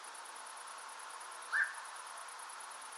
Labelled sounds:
Black-crowned Night Heron (Nycticorax nycticorax)
- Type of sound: nocturnal flight call
- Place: Enschede, Enschede, Overijssel, Netherlands
- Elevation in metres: 40
- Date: 2022-07-29 23:30